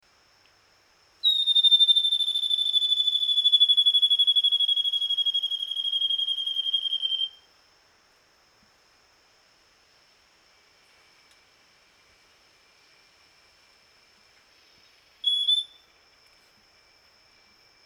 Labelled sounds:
Wing-banded Wren (Microcerculus bambla)
- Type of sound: song
- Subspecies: albigularis
- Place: Wildsumaco, 5km NW Guagua Sumaco, Napo, Ecuador
- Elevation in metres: 1100
- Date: 2013-02-12 16:30
- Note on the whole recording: natural vocalization; song from a bird perched just off the ground (and out of site while singing) in a dense bamboo patch surrounded by pastures